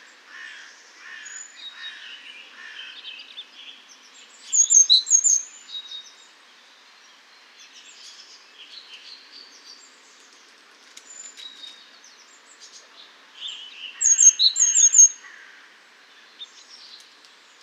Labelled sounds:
Great Tit (Parus major)